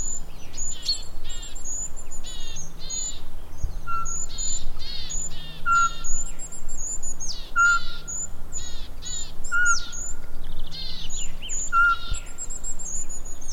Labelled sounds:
Eurasian Pygmy Owl (Glaucidium passerinum)
- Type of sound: song